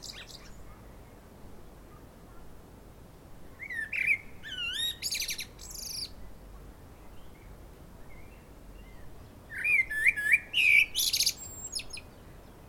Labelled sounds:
Common Blackbird (Turdus merula)
- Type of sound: song